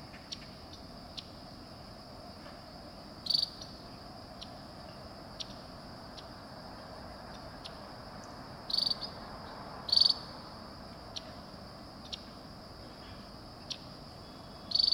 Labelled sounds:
White-rumped Munia (Lonchura striata)